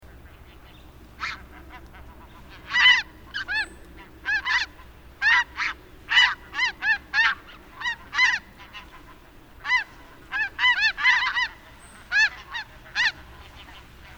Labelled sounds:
Snow Goose (Anser caerulescens)
- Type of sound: call
- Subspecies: caerulescens
- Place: Samish Island, Skagit Co., Washington, United States
- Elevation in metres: 5
- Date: 2011-12-18 11:30
- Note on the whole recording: calls from a fly-over flock of about 15 birds